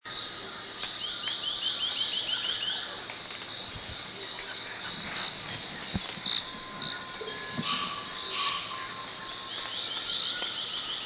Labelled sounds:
Rose-breasted Chat (Granatellus pelzelni)
- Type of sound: song
- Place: Novo Progresso, state of Pará, Brazil
- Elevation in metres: 100
- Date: 2008-08-27 07:30